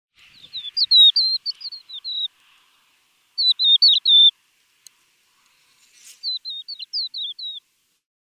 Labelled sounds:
Crested Lark (Galerida cristata)
- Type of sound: call
- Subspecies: cristata
- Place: Trebišov, Košický kraj, Slovakia
- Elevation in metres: 110
- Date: 2019-04-15 17:00